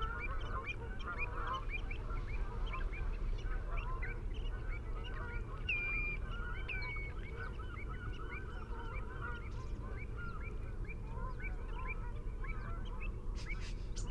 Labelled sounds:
Canada Goose (Branta canadensis)
- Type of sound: call